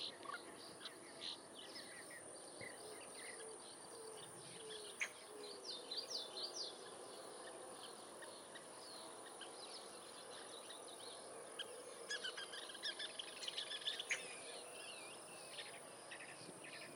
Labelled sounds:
Great-tailed Grackle (Quiscalus mexicanus)